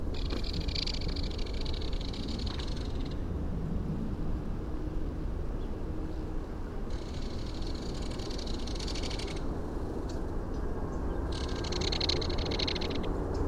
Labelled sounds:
Belted Kingfisher (Megaceryle alcyon)
- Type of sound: call
- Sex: female
- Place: Mx, Distrito Federal, Xochimilco, Mexico
- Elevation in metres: 2200
- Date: 2015-11-14 09:30